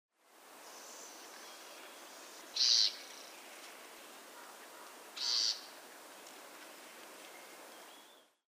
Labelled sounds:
Bewick's Wren (Thryomanes bewickii)
- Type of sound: call
- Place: Laguna Meadows Trail, Big Bend National Park, Brewster Co., Texas, United States
- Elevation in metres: 2000
- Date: 2011-06-18 12:44